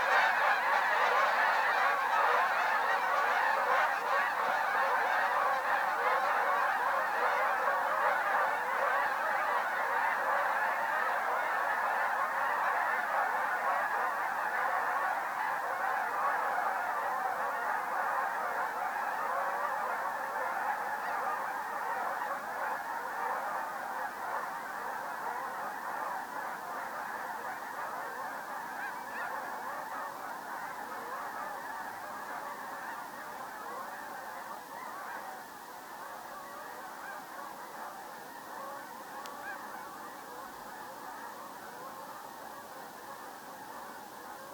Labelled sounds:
Snow Goose (Anser caerulescens)
- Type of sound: call